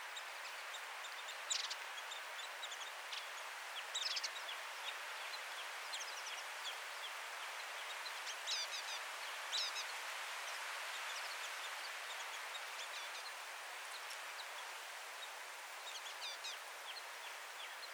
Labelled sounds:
Brown-headed Nuthatch (Sitta pusilla)
- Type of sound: call